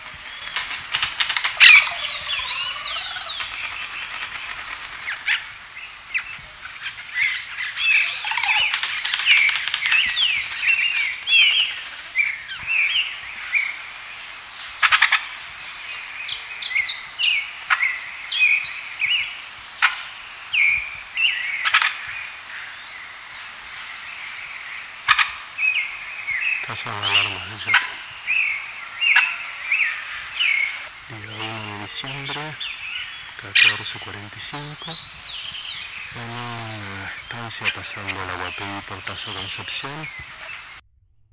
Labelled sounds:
Crested Oropendola (Psarocolius decumanus)
- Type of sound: song
- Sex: male
- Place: Estancia La Higuera, Ruta 37, Santo Tomé, Corrientes, Argentina
- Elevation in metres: 90
- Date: 2003-01-12 14:30
- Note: Songs and calls of a single displaying male oropendola. Next year a small colony of 2 nests was found in the same tree. Crested oropendola populations in NE argentina have considerably increased since then